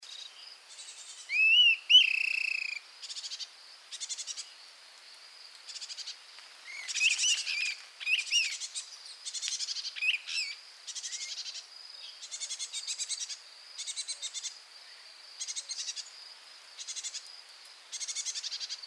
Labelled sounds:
Dusky-capped Flycatcher (Myiarchus tuberculifer)
- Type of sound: call
- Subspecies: olivascens
- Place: Portal, Arizona, United States
- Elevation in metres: 1400
- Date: 2012-06-30 06:17
- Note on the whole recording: various interaction calls, regular peeur calls